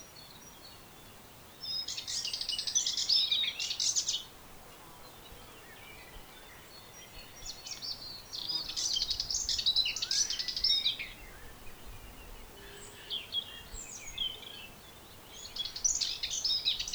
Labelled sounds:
Eastern Subalpine Warbler (Curruca cantillans)
- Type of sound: song